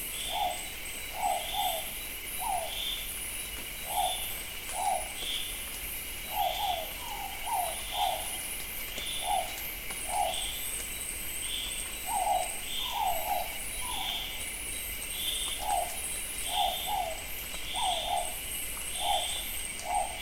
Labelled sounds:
Papuan Boobook (Ninox theomacha)
- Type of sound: song